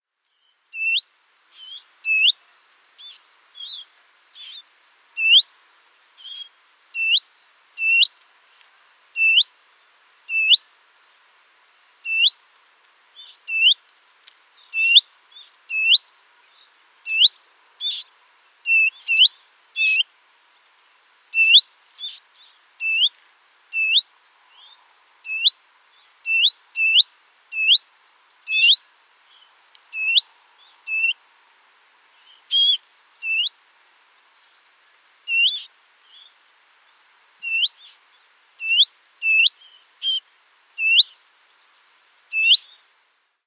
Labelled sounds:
Willow Warbler (Phylloscopus trochilus)
- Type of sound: call
- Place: Sør-Fron, Oppland, Norway
- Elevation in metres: 800
- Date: 2017-07-17 06:30